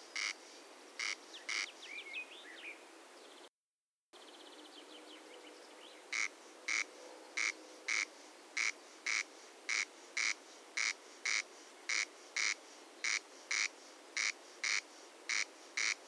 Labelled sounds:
Corn Crake (Crex crex)
- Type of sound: song